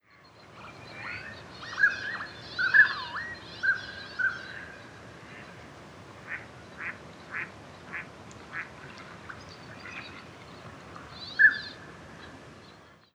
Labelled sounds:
Northern Pintail (Anas acuta)
- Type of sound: song
- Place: Ratuträsket, Robertsfors Ö, Robertsfors Municipality, Västerbotten County, Sweden
- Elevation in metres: 20
- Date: 2022-04-24 22:30